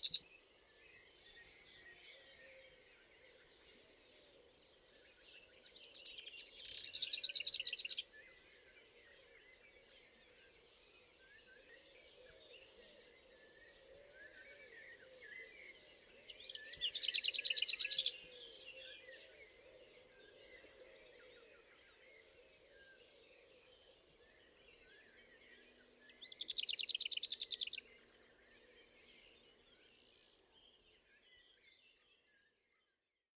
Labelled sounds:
Lesser Whitethroat (Curruca curruca)
- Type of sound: song